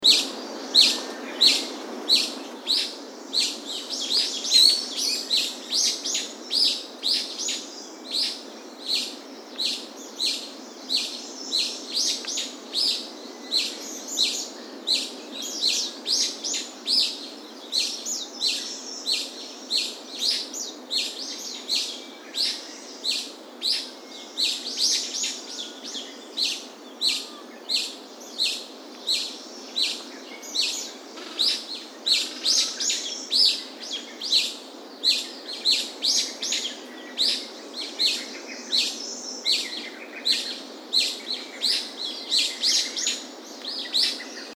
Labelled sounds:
Brown-eared Bulbul (Hypsipetes amaurotis)
- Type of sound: call
- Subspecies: amaurotis
- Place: Miyake-jima, lakeside (2), Japan
- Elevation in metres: 60
- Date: 2013-06-19 07:38
- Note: Not completley sure if this is the correct subspecies. Tall deciduous woodland. Same bird as on XC155866